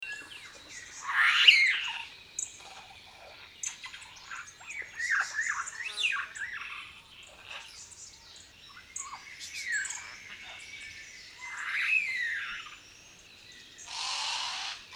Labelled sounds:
Satin Bowerbird (Ptilonorhynchus violaceus)
- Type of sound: call
- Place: O'Reilly's Rainforest Retreat, Lamington National Park, Queensland, Australia
- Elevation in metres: 900
- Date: 2016-01-05 05:50
- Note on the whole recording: various calls from a pair of birds perched hidden in a tall, dense tree near the parking area to the lodge. The female is giving at least some of the loud, long harsh calls, but I'm not sure which of the pair is making most of the calls in the cut